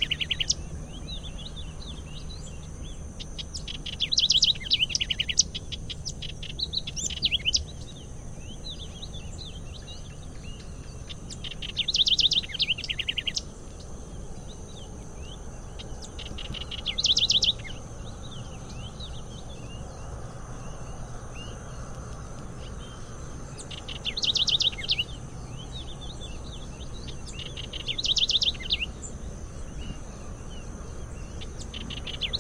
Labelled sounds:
House Wren (Troglodytes aedon)
- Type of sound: song